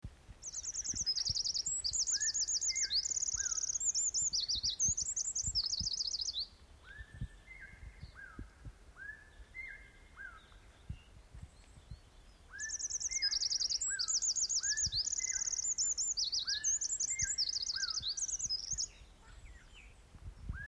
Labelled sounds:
Eurasian Wren (Troglodytes troglodytes)
- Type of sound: song
- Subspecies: szetschuanus
- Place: China Mengbi Pass, Maerkang-Balangshan highway, Sichuan, China
- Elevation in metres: 3900
- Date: 2010-05-06 7:00